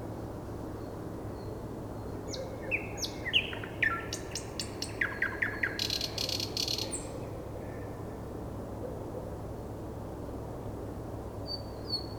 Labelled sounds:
Thrush Nightingale (Luscinia luscinia)
- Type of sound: song